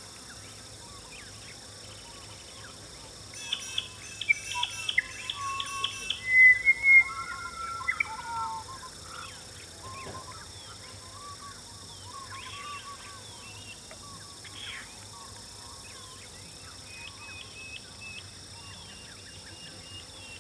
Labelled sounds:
Pied Butcherbird (Cracticus nigrogularis)
- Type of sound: song